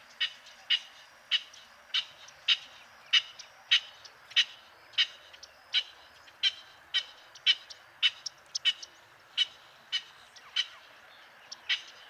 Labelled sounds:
King Rail (Rallus elegans)
- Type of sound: call